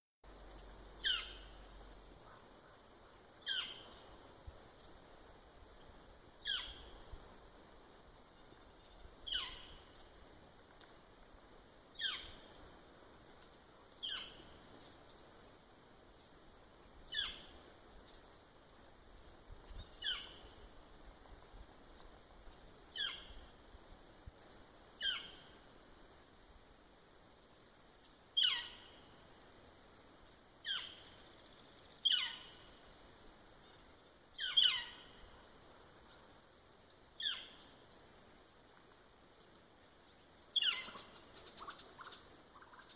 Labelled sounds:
Northern Flicker (Colaptes auratus)
- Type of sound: call
- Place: Silver City, Grant County, New Mexico, United States
- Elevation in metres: 2500
- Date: 2015-09-28 17:30